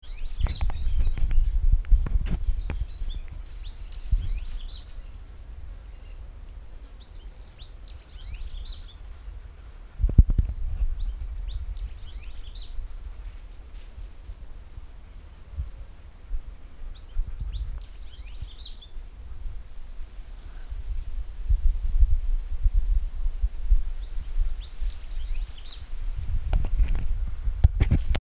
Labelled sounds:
Purple-throated Euphonia (Euphonia chlorotica)
- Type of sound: song
- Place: Israelândia, Israelândia, Goiás, Brazil
- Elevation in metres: 420
- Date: 2016-07-02 10:22
- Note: Atop tree in Cerrado sensu stricto, at the Pesque-Pague Pirarucu ridge. With Rodrigo Mathias